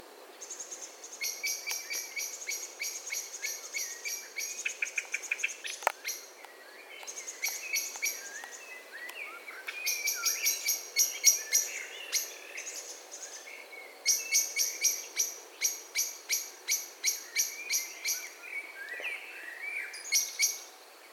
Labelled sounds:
Common Blackbird (Turdus merula)
- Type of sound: call, song
- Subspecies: merula
- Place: Baden-Württemberg (near Aichtal), Stuttgart, Baden-Württemberg, Germany
- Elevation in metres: 360
- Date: 2017-05-22 21:30
- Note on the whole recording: Processing: low noise reduction and normalization Habitat: Woodland along a small stream Behaviour: foreground individuals uttering tixtixtix calls and backgroung individuals singing in dusk